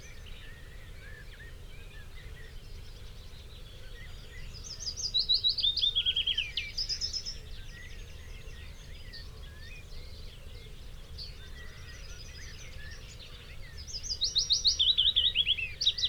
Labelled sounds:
Willow Warbler (Phylloscopus trochilus)
- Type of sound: song